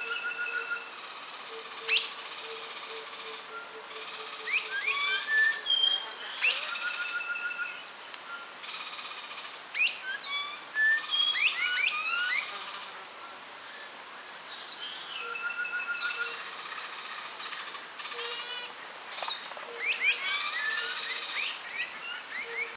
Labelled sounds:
Dark-backed Weaver (Ploceus bicolor)
- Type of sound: song